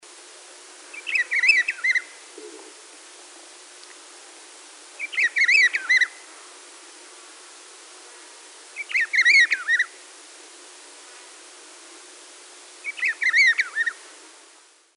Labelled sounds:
Rufous-browed Peppershrike (Cyclarhis gujanensis)
- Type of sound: song
- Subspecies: cearensis
- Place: Lençóis, BA. Capitinga, Brazil
- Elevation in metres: 550
- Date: 1999-05-08 10:40
- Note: Scrub on white sand